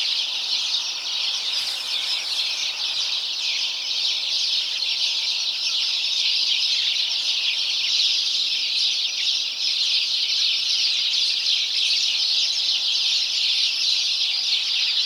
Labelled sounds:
House Sparrow (Passer domesticus)
- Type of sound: call